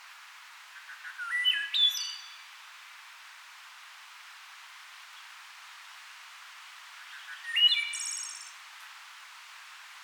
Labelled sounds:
Wood Thrush (Hylocichla mustelina)
- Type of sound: song